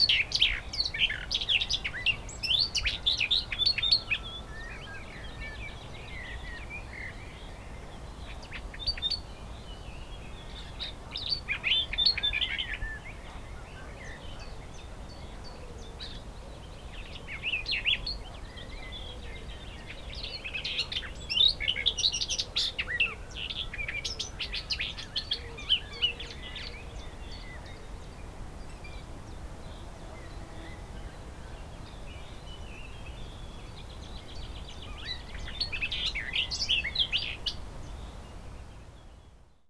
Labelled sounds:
Barred Warbler (Curruca nisoria)
- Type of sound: song